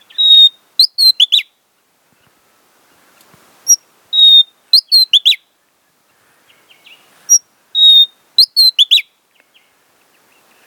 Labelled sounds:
Western Bristlebird (Dasyornis longirostris)
- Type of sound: song